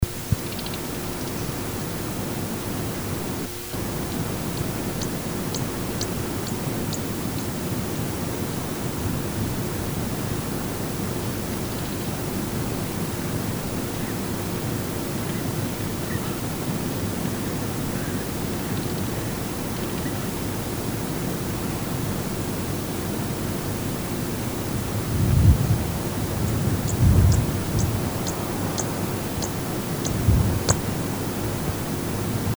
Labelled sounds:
Sparkling Violetear (Colibri coruscans)
- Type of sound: call, song, call and song from perch
- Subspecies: coruscans
- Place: Ayacucho: W Pampas Galeras, Peru
- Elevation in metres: 3910
- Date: 1987-03-11